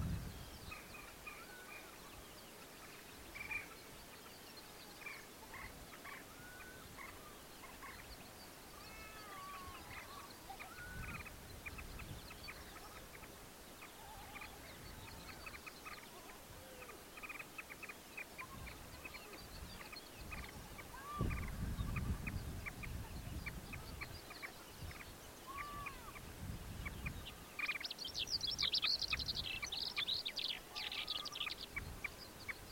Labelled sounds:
Pallas's Sandgrouse (Syrrhaptes paradoxus)